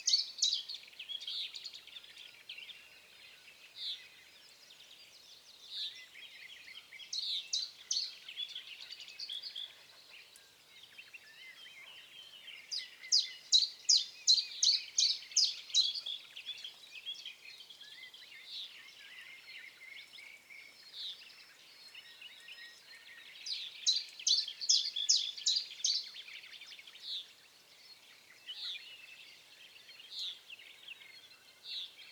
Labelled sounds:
Common Chiffchaff (Phylloscopus collybita)
- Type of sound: song